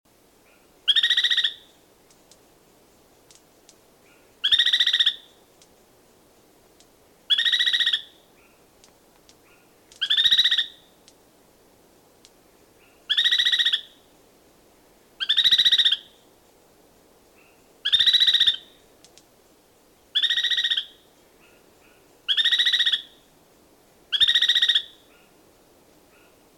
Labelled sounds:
Rufous-headed Pygmy Tyrant (Pseudotriccus ruficeps)
- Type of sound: call
- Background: Scytalous latrans (bsa16610)
- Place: Reserva Los Yalcones, vereda La Castellana, El Palmar, Interfluvio Quebrada El Palmar - Rio Balseros, Colombia
- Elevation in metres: 2400
- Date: 2002-08-15